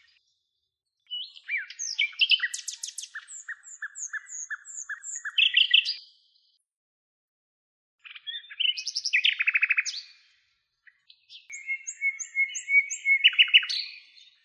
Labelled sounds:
Common Nightingale (Luscinia megarhynchos)
- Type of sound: song